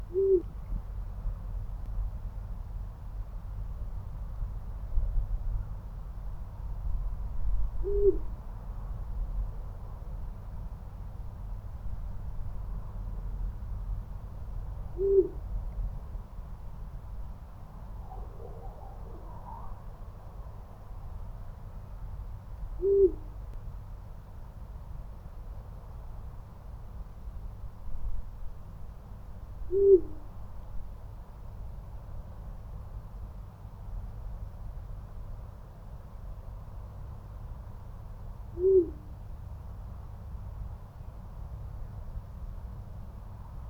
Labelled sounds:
Eurasian Eagle-Owl (Bubo bubo)
- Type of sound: song
- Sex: male
- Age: adult
- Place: Falun, Falun, Dalarnas län, Sweden
- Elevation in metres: 130
- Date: 2022-02-26 18:15